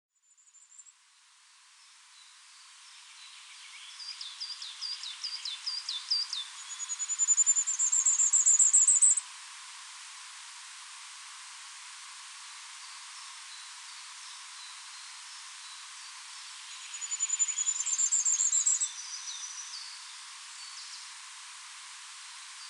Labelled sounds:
Common Firecrest (Regulus ignicapilla)
- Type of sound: song
- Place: Leenderbos, Netherlands
- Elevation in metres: 0
- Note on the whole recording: from:"Zangvogels in het Leenderbos", 2002, Rombout de Wijs